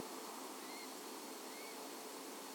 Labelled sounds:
Little Grebe (Tachybaptus ruficollis)
- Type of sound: flight call
- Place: Maarn, Utrechtse Heuvelrug, Utrecht, Netherlands
- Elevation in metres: 10
- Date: 2017-07-06 03:30